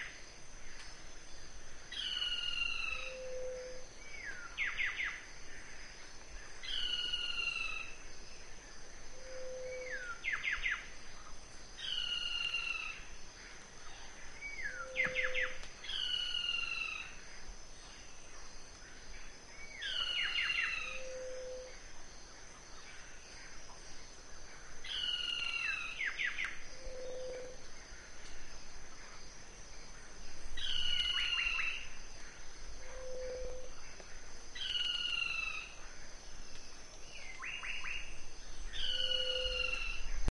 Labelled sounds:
Grey-fronted Dove (Leptotila rufaxilla)
- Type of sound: song